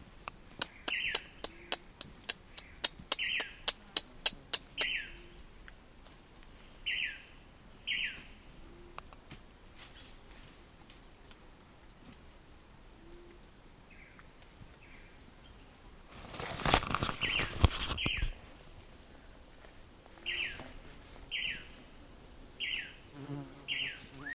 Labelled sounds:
Yungas Manakin (Chiroxiphia boliviana)
- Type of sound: call